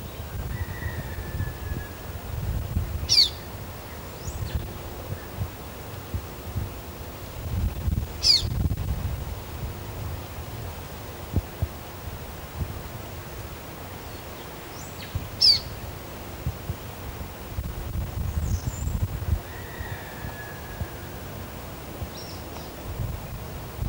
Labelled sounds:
Polynesian Triller (Lalage maculosa)
- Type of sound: call